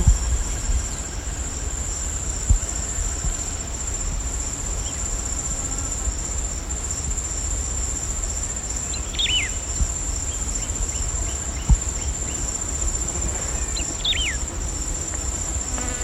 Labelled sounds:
Wedge-tailed Grass Finch (Emberizoides herbicola)
- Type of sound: song